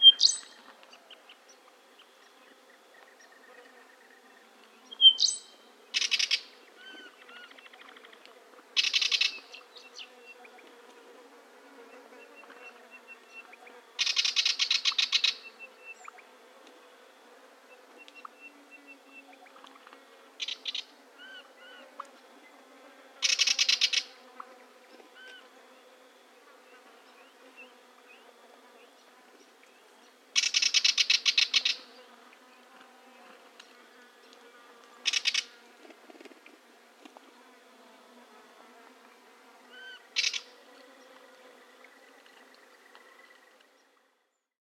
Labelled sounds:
Willie Wagtail (Rhipidura leucophrys)
- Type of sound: call